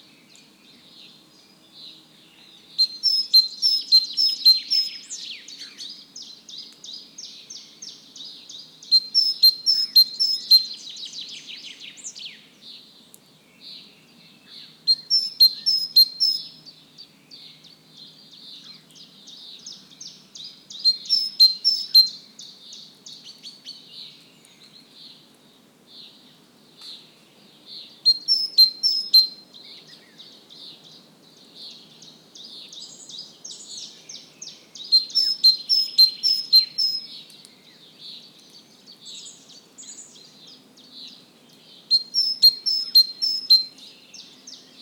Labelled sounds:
Great Tit (Parus major)
- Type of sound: song